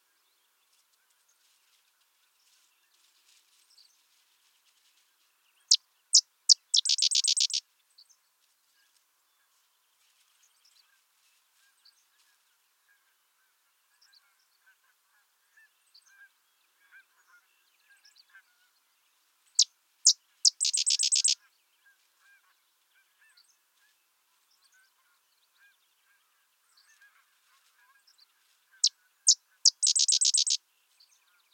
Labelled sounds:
Sedge Wren (Cistothorus stellaris)